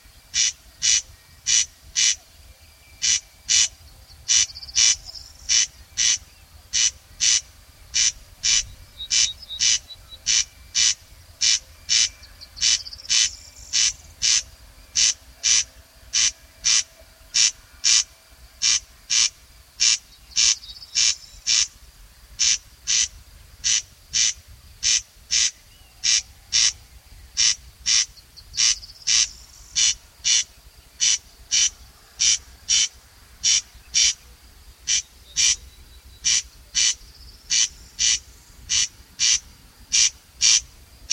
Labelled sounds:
Corn Crake (Crex crex)
- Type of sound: song